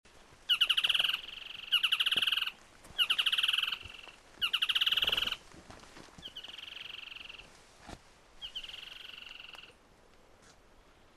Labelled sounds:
Tschudi's Tapaculo (Scytalopus acutirostris)
- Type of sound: call
- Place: Bosque Unchog, Huanuco, Peru
- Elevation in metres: 3600
- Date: 2016-08-08 08:30
- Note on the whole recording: Same individual as in XC350674 and XC350675, now joined by another individual, presumed to be its mate